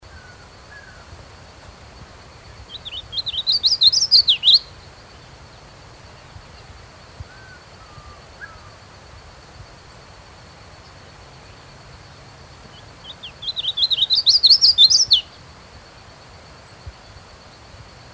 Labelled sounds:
Brown-capped Vireo (Vireo leucophrys)
- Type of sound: song
- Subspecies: josephae
- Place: Azuay: upper Yunguilla Valley, Ecuador
- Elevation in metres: 1800
- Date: 2012-03-05
- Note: Semi-humid bushy slope with patches of humid forest